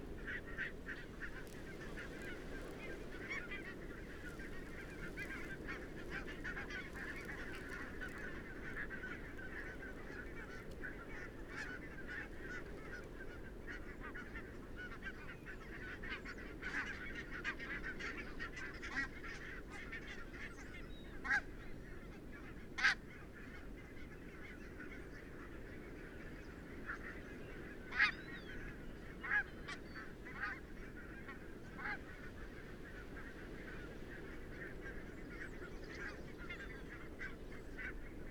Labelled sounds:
Barnacle Goose (Branta leucopsis)